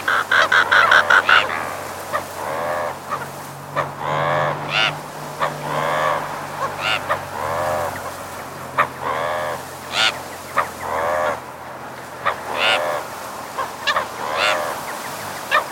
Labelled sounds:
Slender-billed Gull (Chroicocephalus genei)
- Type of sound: call